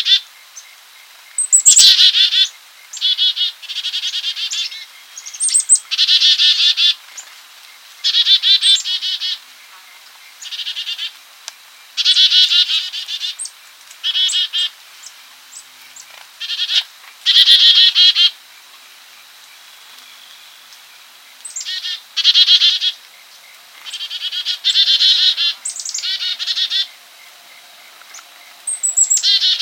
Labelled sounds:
Black-capped Chickadee (Poecile atricapillus)
- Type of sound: call